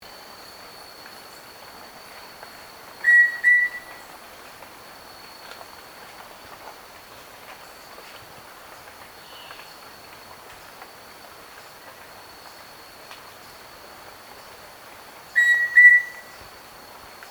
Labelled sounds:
Rufous-breasted Antthrush (Formicarius rufipectus)
- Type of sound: song
- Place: Tandayapa Bird Lodge, Pichincha, Ecuador
- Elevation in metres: 1800
- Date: 2017-11-16 18:00
- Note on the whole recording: About 40ft away in underbrush of mature cloud forest. Heard calling first then attempted to imitate bird by whistling but did not use recorded playback